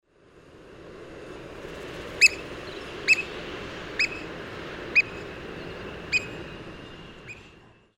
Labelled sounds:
American Oystercatcher (Haematopus palliatus)
- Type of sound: flight call
- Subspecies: pitanay
- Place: Guayas: "Ecuasal", near Salinas, Santa Elena Peninsula, Ecuador
- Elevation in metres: 10